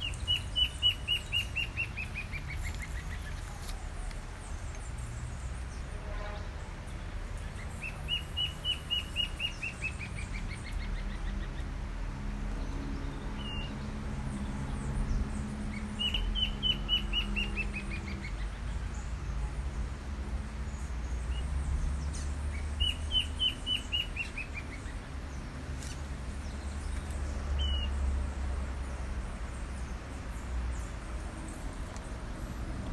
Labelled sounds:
Parker's Antbird (Cercomacroides parkeri)
- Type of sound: song